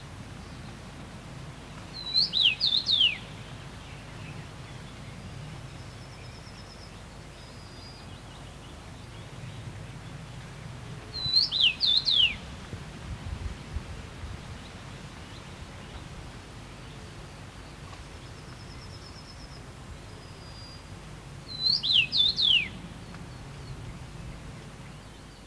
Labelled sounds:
Common Rosefinch (Carpodacus erythrinus)
- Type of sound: song